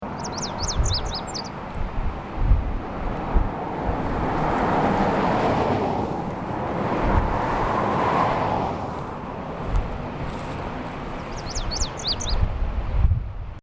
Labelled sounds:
Lazuli Bunting (Passerina amoena)
- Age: adult
- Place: Yellowstone National Park, Park County, Wyoming, United States
- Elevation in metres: 2000
- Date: 2016-07-09 12:30